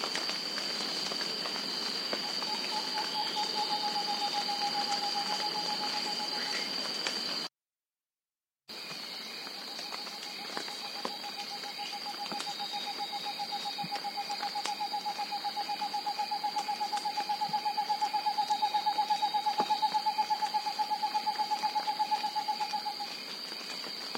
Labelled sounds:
Rufescent Screech Owl (Megascops ingens)
- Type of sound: song